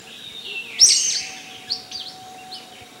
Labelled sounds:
Sulphur-bellied Flycatcher (Myiodynastes luteiventris)